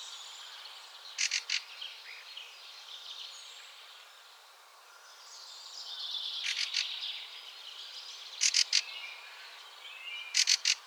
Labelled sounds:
Fieldfare (Turdus pilaris)